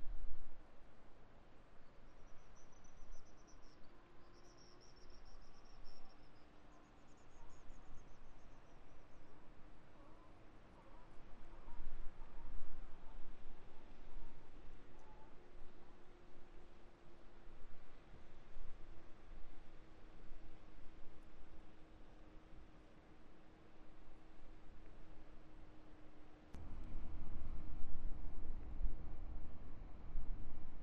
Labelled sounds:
Andean Swift (Aeronautes andecolus)
- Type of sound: flight call